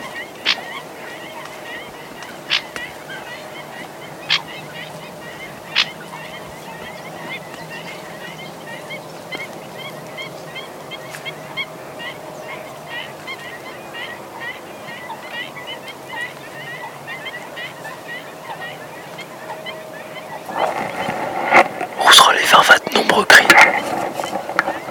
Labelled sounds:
Eurasian Reed Warbler (Acrocephalus scirpaceus)